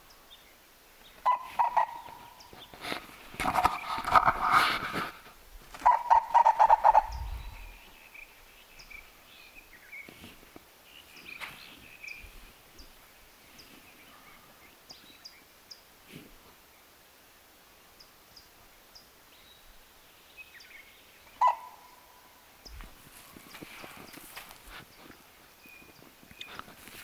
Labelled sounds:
Purple-crested Turaco (Gallirex porphyreolophus)
- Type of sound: call, contact call?
- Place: Bush near vlei, Lajuma Research Centre, Limpopo, South Africa
- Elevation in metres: 1300
- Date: 2019-08-16 09:00